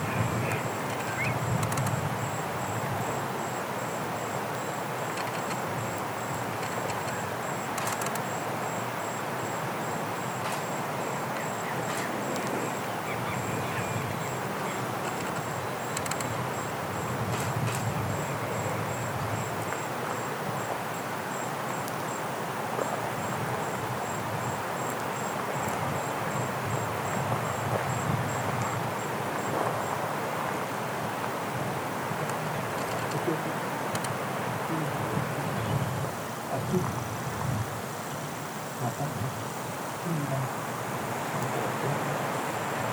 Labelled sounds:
Palkachupa Cotinga (Phibalura boliviana)
- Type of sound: call